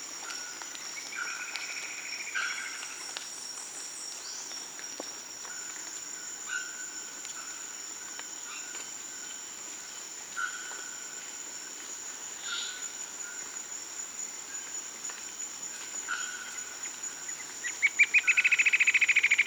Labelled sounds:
Bahia Antwren (Herpsilochmus pileatus)